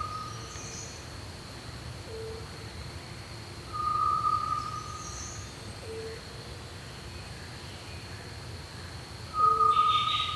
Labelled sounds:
Grey Tinamou (Tinamus tao)
- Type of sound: advertising song of female